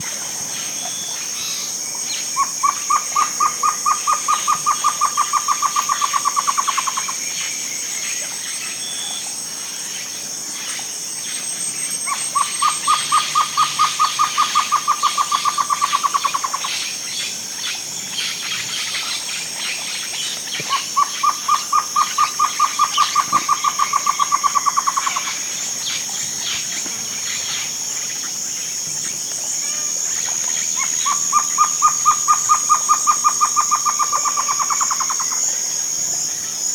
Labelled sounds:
Great Antshrike (Taraba major)
- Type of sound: song
- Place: Cana, Darien Province, Panama
- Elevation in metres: 850
- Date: 2019-05-02 17:19